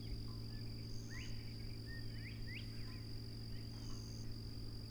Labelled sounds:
Northern Bobwhite (Colinus virginianus)
- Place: Whittier, Osceola County, Florida, United States
- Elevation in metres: 20
- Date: 2022-04-26 09:00